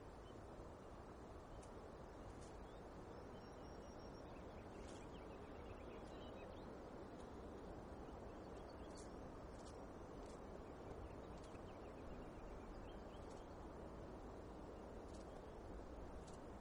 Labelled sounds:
Red Fox Sparrow (Passerella iliaca)
- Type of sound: song